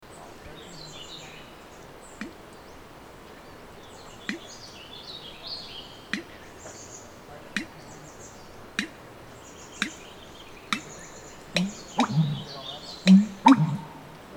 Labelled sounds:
American Bittern (Botaurus lentiginosus)
- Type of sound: song
- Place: Pinto Lake, Watsonville, Santa Cruz County, California, United States
- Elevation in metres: 30
- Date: 2015-05-18 14:15